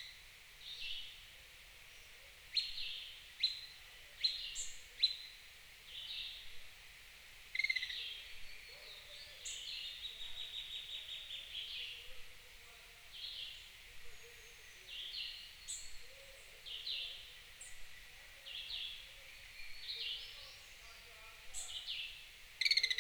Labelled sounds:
Eye-ringed Tody-Tyrant (Hemitriccus orbitatus)
- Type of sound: call